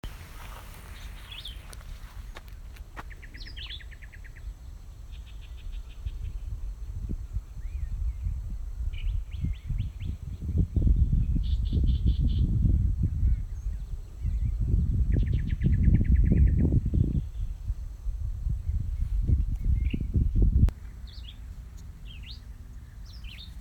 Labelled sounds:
Red-eyed Vireo (Vireo olivaceus)
- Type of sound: song
- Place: Eastside Bosque, So Valley, Bernalillo County, New Mexico, United States
- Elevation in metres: 1500
- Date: 2017-06-08 09:05
- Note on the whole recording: Bird was in fruiting Mulberry and Russian Olive/willow habitat right at the edge of the Rio Grande, about 8 ft off the ground. Never could get even a glimpse of it. Unedited recording